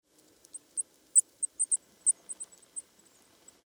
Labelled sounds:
Goldcrest (Regulus regulus)
- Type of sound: flight call
- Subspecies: regulus
- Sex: male
- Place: Vysoké Tatry, Poprad District, Prešov Region, Slovakia
- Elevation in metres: 1300
- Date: 2016-12-29 14:00
- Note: Lonely bird